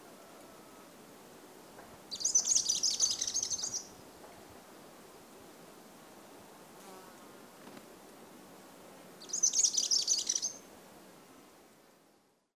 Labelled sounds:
Black Flowerpiercer (Diglossa humeralis)
- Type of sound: song